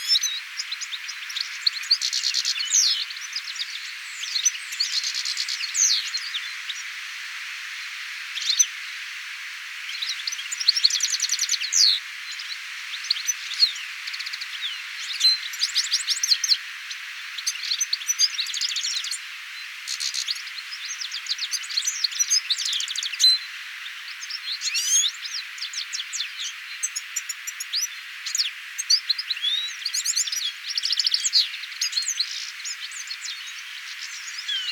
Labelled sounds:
European Goldfinch (Carduelis carduelis)
- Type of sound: song